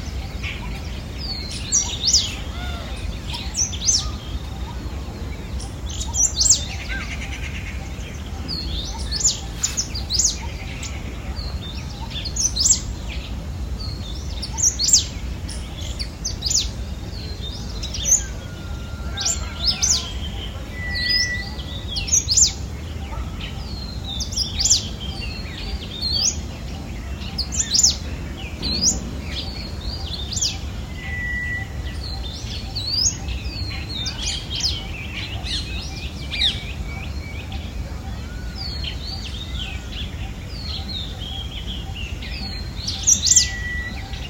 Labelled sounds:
Tytler's Leaf Warbler (Phylloscopus tytleri)
- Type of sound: song